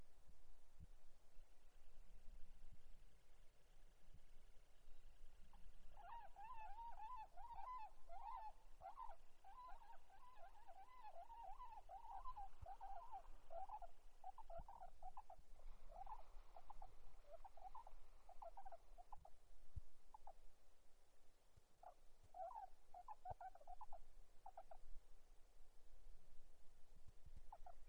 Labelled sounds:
Tundra Swan (Cygnus columbianus)
- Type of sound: call
- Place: Itkillik Lake, Alaska, United States
- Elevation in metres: 686
- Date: 2019-06-21
- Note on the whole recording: Site located on the eastern shoreline of Itkillik Lake, approximately 35 meters from the water. Gently sloping terrain above the site was drained by numerous small seepages and creeks. Viereck Class II.C.2.b. Open Mixed Low Shrub - Sedge Tussock Tundra Scrub